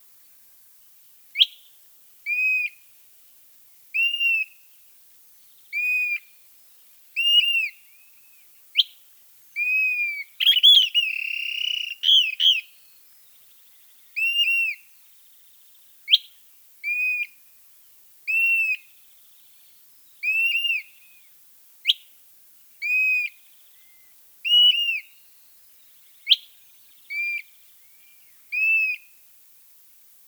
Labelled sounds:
Dusky-capped Flycatcher (Myiarchus tuberculifer)
- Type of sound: dawn song
- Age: adult
- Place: Hunter Canyon, Cochise County, Arizona, United States
- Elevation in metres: 1600
- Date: 2022-05-06 05:01